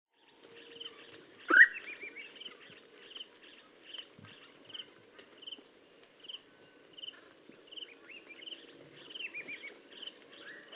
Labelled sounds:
African Pitta (Pitta angolensis)
- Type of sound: song
- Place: Mutulanganga area, Southern province, Zambia
- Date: 2017-12-06 09:00
- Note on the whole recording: Song with soft response of female and wing noise